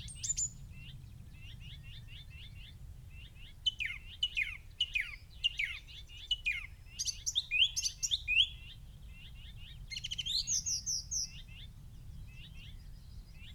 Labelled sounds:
Song Thrush (Turdus philomelos)
- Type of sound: song